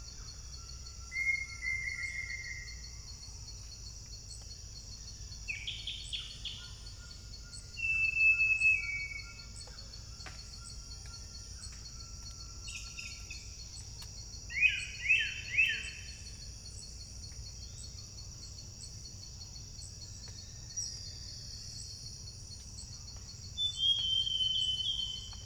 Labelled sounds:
Lawrence's Thrush (Turdus lawrencii)
- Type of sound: song